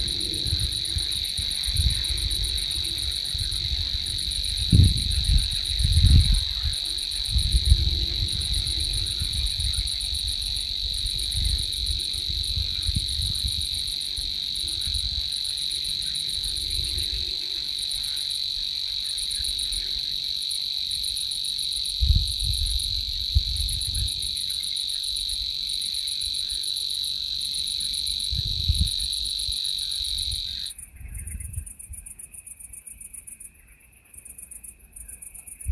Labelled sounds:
Savi's Warbler (Locustella luscinioides)
- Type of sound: song